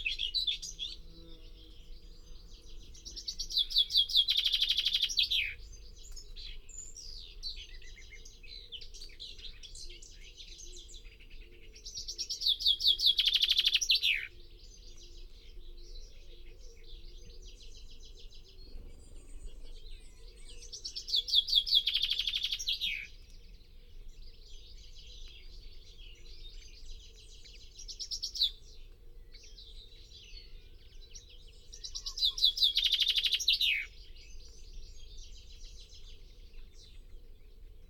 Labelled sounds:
Common Chaffinch (Fringilla coelebs)
- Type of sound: song